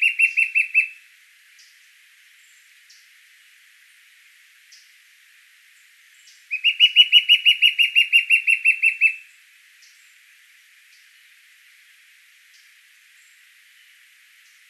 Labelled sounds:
Western Fire-eye (Pyriglena maura)
- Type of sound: song